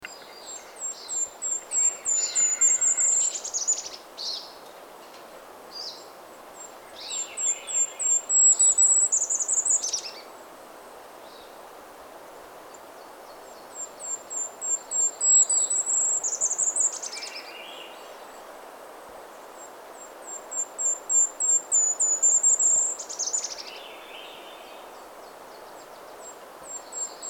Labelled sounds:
Golden-crowned Kinglet (Regulus satrapa)
- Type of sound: song
- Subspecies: olivaceus
- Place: Keenes Horse Camp/ Muddy Meadows Area, Skamania County, Washington, United States
- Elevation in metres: 1300
- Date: 2015-06-17 10:42